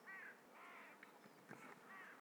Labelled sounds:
Hooded Crow (Corvus cornix)
- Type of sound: call
- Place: Verrone, Biella, Piedmont, Italy
- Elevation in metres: 260
- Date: 2014-03-12 07:30